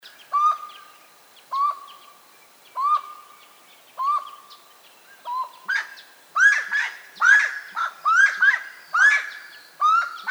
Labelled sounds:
Slaty-breasted Wood Rail (Aramides saracura)
- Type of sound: duet, song
- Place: Ubatuba, SP. Corcovado, Brazil
- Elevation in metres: 40
- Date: 1999-09-05 05:00
- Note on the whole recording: In rushes by pond at edge of humid forest. The two birds were singing about 25 m apart. One walked out of the rushes, saw me and turned back without stopping singing